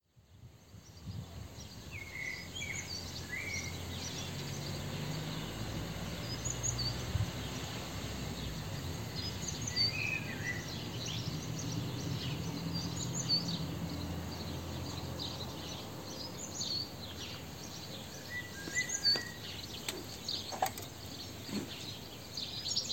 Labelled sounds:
Coal Tit (Periparus ater)
- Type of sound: call, song
- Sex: male
- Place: Cuenca Alta del Manzanares (near Soto del Real), Madrid, Comunidad de Madrid, Spain
- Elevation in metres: 950
- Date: 2020-05-07 16:04